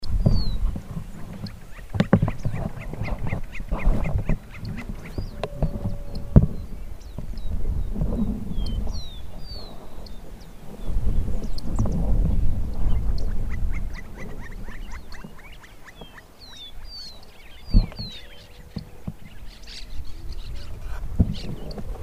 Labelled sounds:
Tawny-bellied Seedeater (Sporophila hypoxantha)
- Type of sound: song
- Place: Estancia La Elena, Ruta 62 y arroyo Saladillo, 25 km al W de Cayasta, departamento Garay, Santa Fe, Argentina
- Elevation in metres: 50
- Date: 2012-02-02
- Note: Individual 1